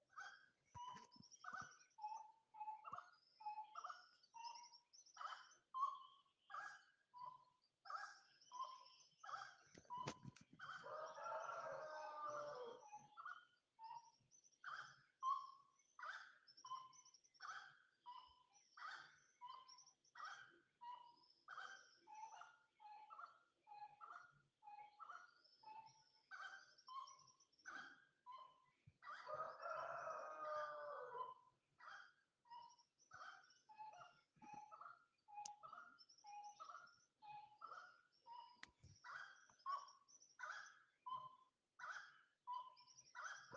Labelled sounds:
Grey-cowled Wood Rail (Aramides cajaneus)
- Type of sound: song
- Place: Paime, Cundinamarca, Colombia
- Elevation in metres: 1400
- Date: 2020-02-04 05:30
- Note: Este canto se escucha en horas del amanecer entre las cinco y seis, el sonido es bastante fuerte y parece provenir de una.mata de guardia cercana a la casa, se le había escuchado aproximadamente hace un mes dos días seguidos y hoy (4 de febrero) se le volvió a escuchar